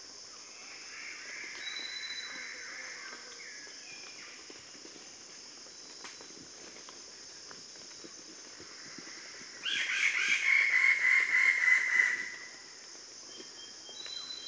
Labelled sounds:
Standardwing (Semioptera wallacii)
- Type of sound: song